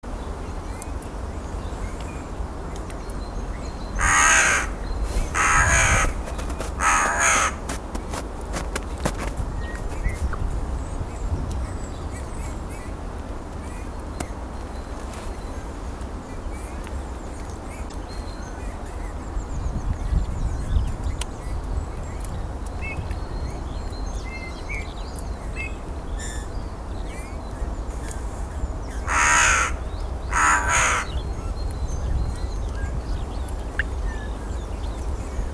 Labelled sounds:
Hooded Crow (Corvus cornix)
- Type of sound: song
- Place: Cheboksary, gorod Cheboksary, Республика Чувашская - Чувашия, Russian Federation
- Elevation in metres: 190
- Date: 2014-03-24 11:30